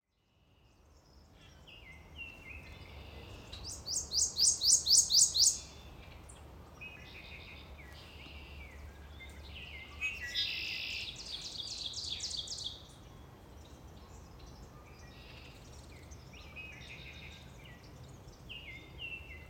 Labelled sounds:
Prothonotary Warbler (Protonotaria citrea)
- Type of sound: song
- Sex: male
- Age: adult
- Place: Cape Cod (near Mashpee), Barnstable County, Massachusetts, United States
- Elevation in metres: 10
- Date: 2020-05-21 11:00